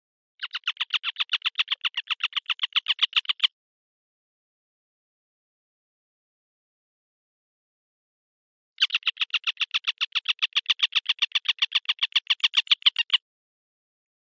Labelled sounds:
Montagu's Harrier (Circus pygargus)
- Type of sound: alarm call, flight call
- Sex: female
- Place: Powiat łowicki, województwo łódzkie, Poland
- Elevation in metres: 80
- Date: 2018-07-02 11:00